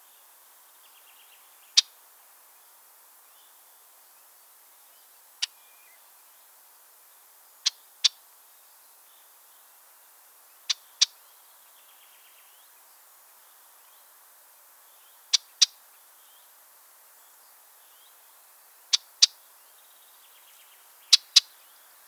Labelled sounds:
Red-backed Shrike (Lanius collurio)